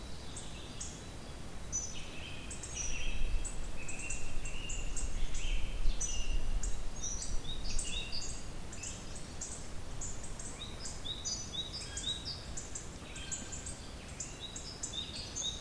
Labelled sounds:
Hawfinch (Coccothraustes coccothraustes)
- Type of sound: song
- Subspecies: coccothraustes
- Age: adult
- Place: Püspökhatvan, Vác District, Pest County, Hungary
- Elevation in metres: 220
- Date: 2016-03-12 14:20
- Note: No modification. The Hawfinch was singing from high in the canopy of a deciduous woodland